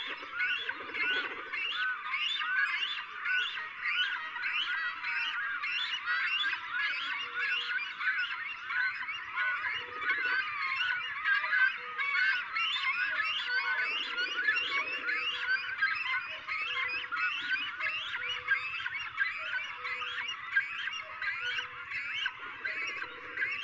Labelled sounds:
Great Cormorant (Phalacrocorax carbo)